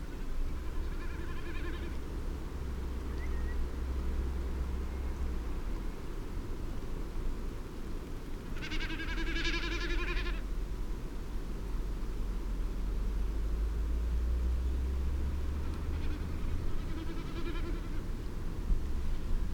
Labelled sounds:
Common Snipe (Gallinago gallinago)
- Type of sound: song